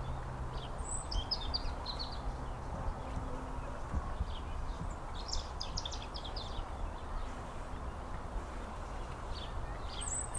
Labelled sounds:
European Robin (Erithacus rubecula)
- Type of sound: song